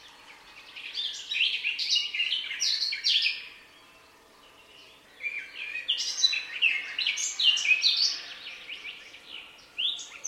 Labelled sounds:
Garden Warbler (Sylvia borin)